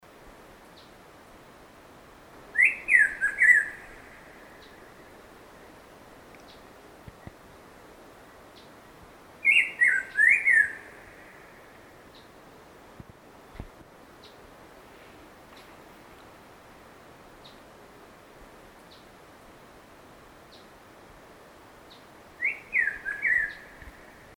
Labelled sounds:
Black-throated Grosbeak (Saltator fuliginosus)
- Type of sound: song
- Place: Itatiaia National Park, Três Picos trail, Itatiaia, Rio de Janeiro, Brazil
- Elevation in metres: 1200
- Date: 2014-10-06 09:00